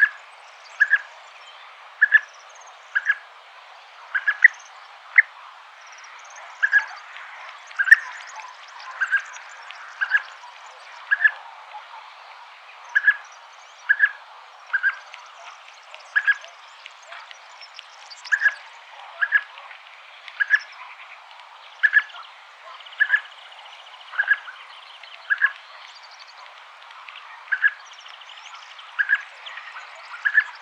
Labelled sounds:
European Bee-eater (Merops apiaster)